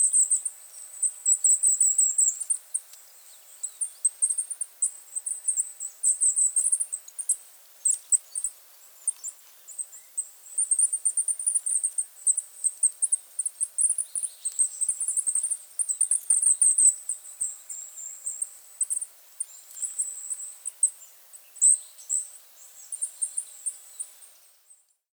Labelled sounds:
Goldcrest (Regulus regulus)
- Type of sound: call